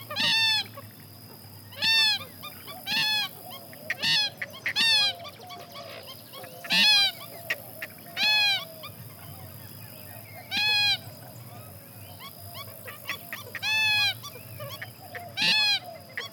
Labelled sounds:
Purple Gallinule (Porphyrio martinica)
- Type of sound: call